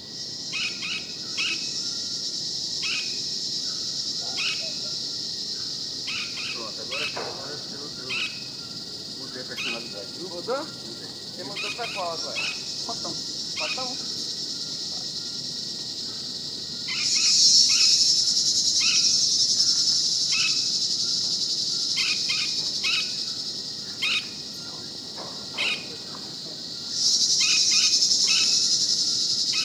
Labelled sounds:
Dusky Parrot (Pionus fuscus)
- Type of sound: call
- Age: adult
- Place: Manaus, Amazonas, Brazil
- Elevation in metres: 110
- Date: 2019-08-12 09:30